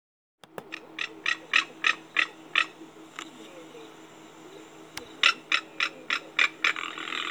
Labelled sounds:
Crested Caracara (Caracara plancus)
- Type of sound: call
- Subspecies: plancus
- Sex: male
- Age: adult
- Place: Centro de Rehabilitación de Aves Rapaces, Talagante, Región Metropolitana, Chile
- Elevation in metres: 340
- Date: 2019-03-20 12:00
- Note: Alarma de carancho en cautiverio. Centro de Rehabilitación de Aves Rapaces CRAR